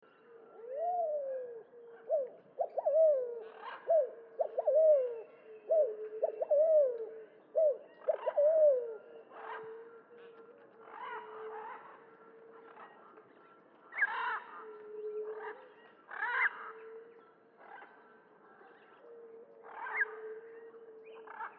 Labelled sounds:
Red-billed Pigeon (Patagioenas flavirostris)
- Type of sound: song
- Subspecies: restricta
- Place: Panuco Road, Sinaloa, Mexico
- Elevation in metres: 600
- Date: 2019-04-19 07:13